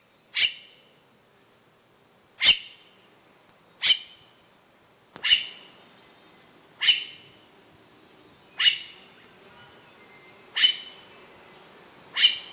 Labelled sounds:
Unicolored Jay (Aphelocoma unicolor)